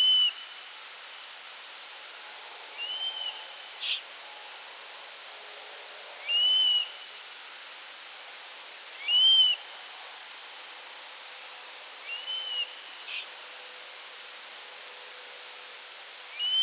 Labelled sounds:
Eurasian Stone-curlew (Burhinus oedicnemus)